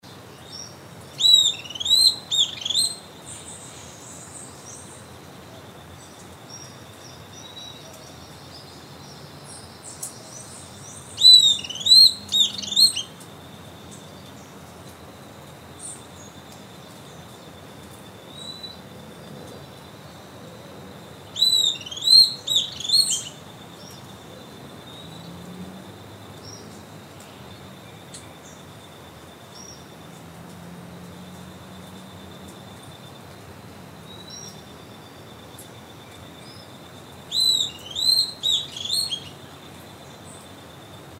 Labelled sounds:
Southern Antpipit (Corythopis delalandi)
- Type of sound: song
- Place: Rio Jaguari, Pedreira, São Paulo, Brazil
- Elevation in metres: 600
- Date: 2014-09-03 07:00